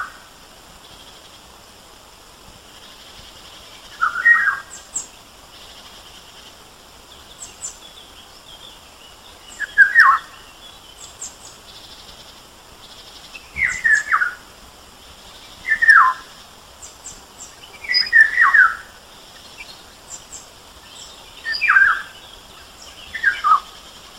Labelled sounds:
Eurasian Golden Oriole (Oriolus oriolus)
- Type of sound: song